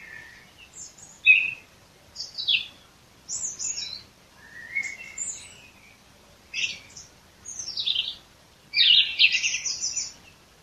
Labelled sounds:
Song Thrush (Turdus philomelos)